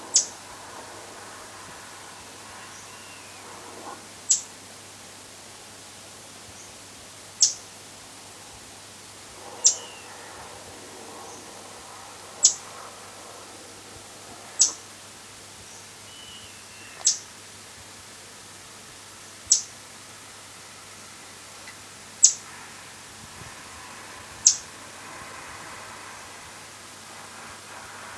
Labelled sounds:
Pygmy Cupwing (Pnoepyga pusilla)
- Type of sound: call